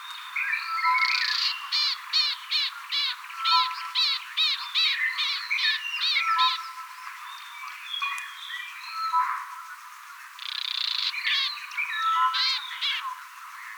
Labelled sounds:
Yellow-breasted Apalis (Apalis flavida)
- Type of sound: call, flight call, song
- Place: Maiella (near Kongoni), Naivasha, Nakuru County, Kenya
- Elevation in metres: 1900
- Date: 2022-04-12 16:30